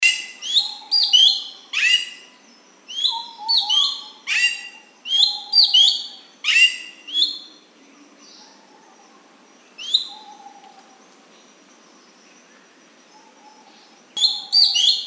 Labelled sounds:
Indochinese Green Magpie (Cissa hypoleuca)
- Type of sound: call
- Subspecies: hypoleuca
- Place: Bokor National Park, Kampot Province, Cambodia
- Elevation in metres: 950
- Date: 2013-03-01 08:04
- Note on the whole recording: In good quality forest